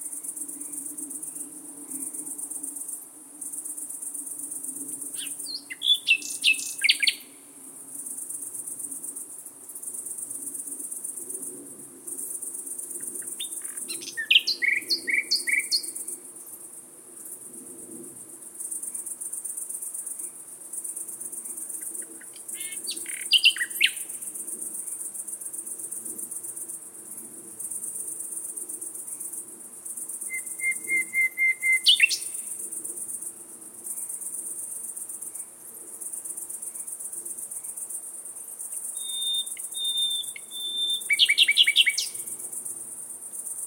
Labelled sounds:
Common Nightingale (Luscinia megarhynchos)
- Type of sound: song